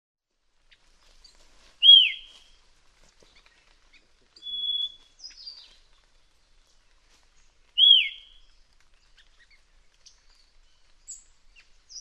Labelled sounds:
Black-throated Shrike-Tanager (Lanio aurantius)
- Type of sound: call
- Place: PN Tikal, Petén, Guatemala
- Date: 2024-02-19 06:00